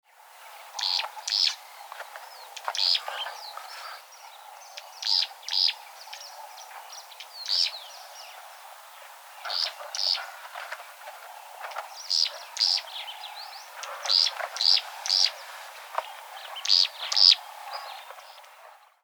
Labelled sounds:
Tawny-flanked Prinia (Prinia subflava)
- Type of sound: call
- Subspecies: melanorhyncha
- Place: Narok County, Kenya
- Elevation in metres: 1800
- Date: 2017-03-23 07:30